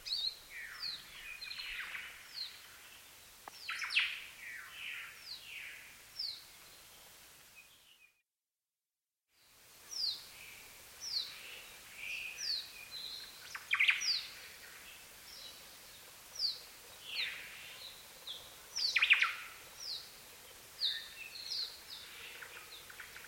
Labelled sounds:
Hawaii Akepa (Loxops coccineus)